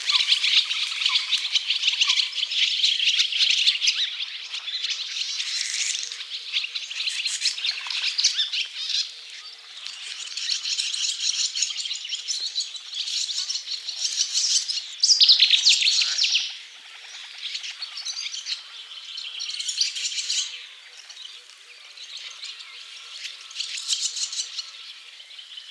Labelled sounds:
Barn Swallow (Hirundo rustica)
- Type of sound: call, song
- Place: Rogliano, Haute-Corse, Corse, France
- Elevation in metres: 0
- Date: 2019-04-12 07:00